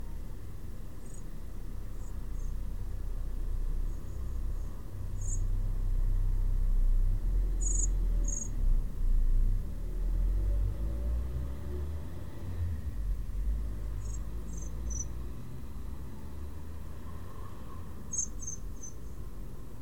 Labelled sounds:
Common Blackbird (Turdus merula)
- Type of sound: flight call, nocturnal flight call
- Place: Great Britain (near Hunmanby), North Yorkshire, England, United Kingdom
- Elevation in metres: 60
- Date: 2020-10-15 03:30